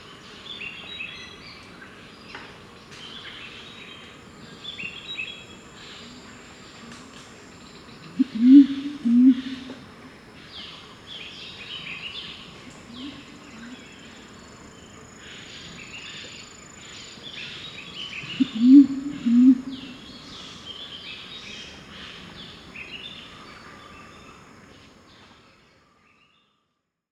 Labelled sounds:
Mountain Imperial Pigeon (Ducula badia)
- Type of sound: song